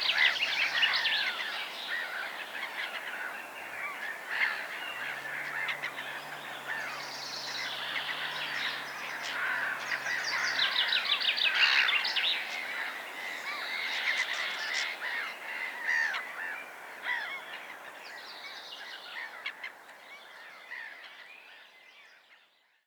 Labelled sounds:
Black-headed Gull (Chroicocephalus ridibundus)
- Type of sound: call